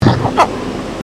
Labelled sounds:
Indian Pond Heron (Ardeola grayii)
- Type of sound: call
- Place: Salalah, Dhofar Governorate, Oman
- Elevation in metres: 0
- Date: 2018-11-19 16:00